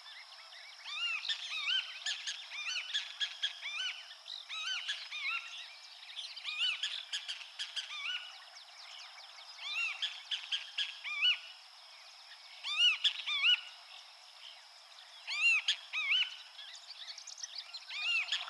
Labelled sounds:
Great Kiskadee (Pitangus sulphuratus)
- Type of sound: dawn song